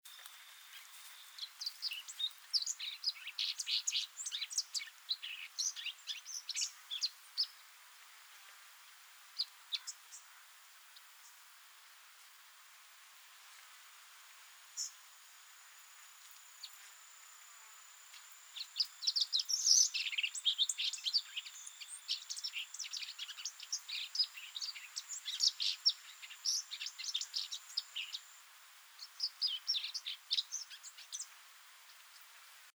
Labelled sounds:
Song Sparrow (Melospiza melodia)
- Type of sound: subsong
- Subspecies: fallax
- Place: San Bernardino National Wildlife Refuge, Cochise County, Arizona, United States
- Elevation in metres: 1100
- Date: 2010-09-15 07:52